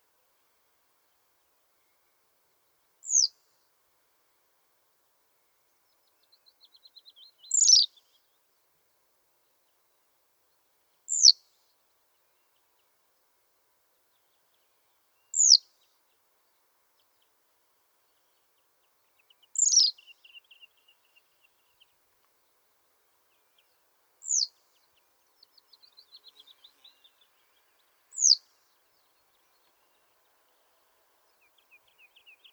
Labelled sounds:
Western Yellow Wagtail (Motacilla flava)
- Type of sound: call